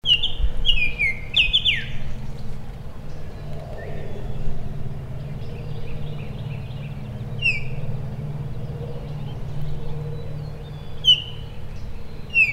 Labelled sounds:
Baltimore Oriole (Icterus galbula)
- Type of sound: song
- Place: Konza Prairie Nature Preserve, Riley County, Kansas, United States
- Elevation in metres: 320
- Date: 2017-05-12 06:50
- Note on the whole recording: Extended cut of natural, sweet song from foraging male bird working tops of taller trees along McDowell Creek